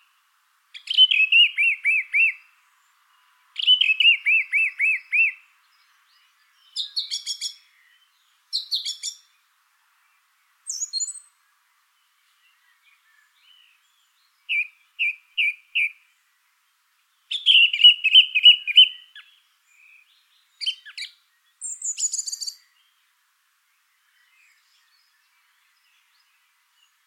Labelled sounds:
Song Thrush (Turdus philomelos)
- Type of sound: song